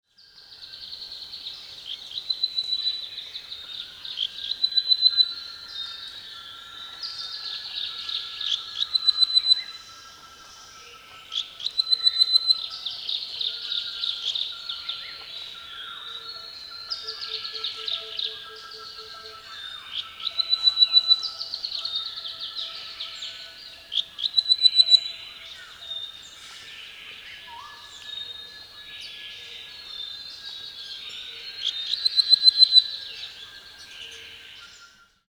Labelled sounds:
Ituri Batis (Batis ituriensis)
- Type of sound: song
- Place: Budongo Forest, Uganda
- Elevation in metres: 1100
- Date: 2018-07-22 09:30